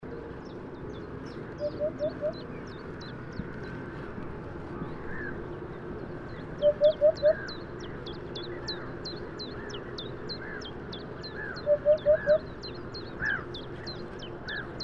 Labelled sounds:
Eurasian Hoopoe (Upupa epops)
- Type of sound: song
- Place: Estany d'Ivars-Vilasana, El Pla d'Urgell, Catalunya, Spain
- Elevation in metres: 240
- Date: 2019-03-08 13:30